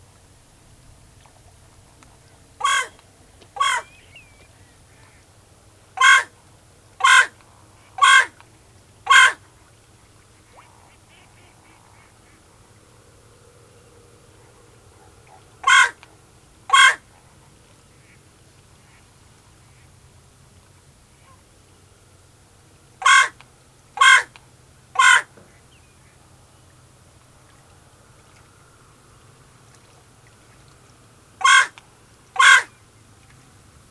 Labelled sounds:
Hooded Crow (Corvus cornix)
- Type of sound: call